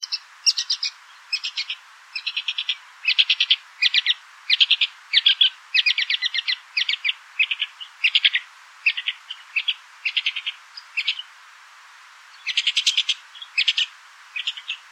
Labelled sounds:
Andean Parakeet (Bolborhynchus orbygnesius)
- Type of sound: call
- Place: Carrizales, Abra Malaga Area, Cusco, Peru
- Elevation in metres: 3500
- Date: 2015-05-17 10:00